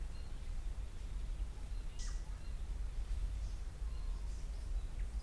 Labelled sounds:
Stitchbird (Notiomystis cincta)
- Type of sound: call
- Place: Rotokare Scenic Reserve (near Rawhitiroa), South Taranaki District, Taranaki, New Zealand
- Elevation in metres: 190
- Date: 2017-05-02 16:45